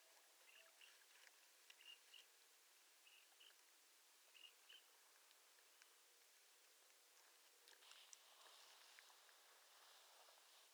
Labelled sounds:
Western Grebe (Aechmophorus occidentalis)